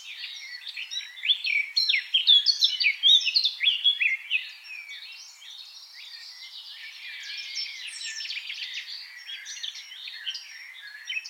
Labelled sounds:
Eurasian Blackcap (Sylvia atricapilla)
- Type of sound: song